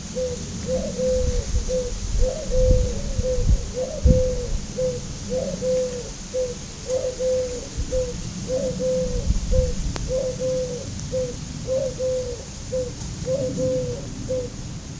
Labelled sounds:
Common Wood Pigeon (Columba palumbus)
- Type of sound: song
- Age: adult
- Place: Arrondissement Mechelen (near Bornem), Antwerpen, Vlaams Gewest, Belgium
- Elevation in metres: 10
- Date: 2022-08-12 13:41
- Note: Recorded with Recforge II pro on smartphone